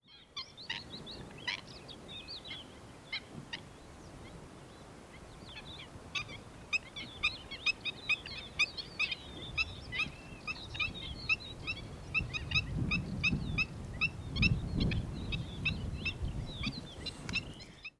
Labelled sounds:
Black-winged Stilt (Himantopus himantopus)
- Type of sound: call, flight call
- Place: Salinas da Ribeira do Almargem, Tavira, Faro, Portugal
- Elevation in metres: 0
- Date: 2020-05-09 09:50